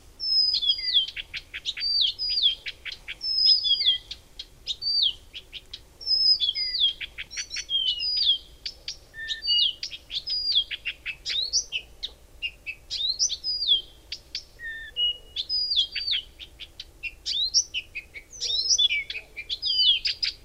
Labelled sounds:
Blyth's Reed Warbler (Acrocephalus dumetorum)
- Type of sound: imitation, song
- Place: Rimbo, Stockholms län, Sweden
- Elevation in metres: 20
- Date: 2020-06-21 23:39
- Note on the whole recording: Song duel between equilibrists! Listening to the recording without headphones makes the two birds overlap in time, so use headphones! The right male is clearly leading, being first to suggest new mimicries, the left male trying but not always succeeding in following. The right male also seems to have a larger vocabulary